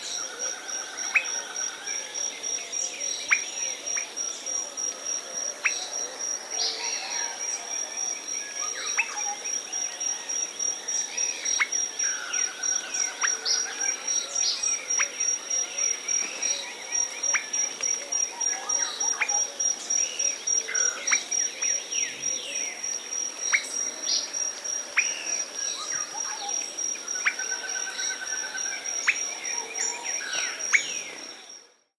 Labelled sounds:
Swainson's Thrush (Catharus ustulatus)
- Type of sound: call
- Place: Mana Dulce, Cundinamarca, Colombia
- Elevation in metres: 380
- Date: 2020-04-11 06:00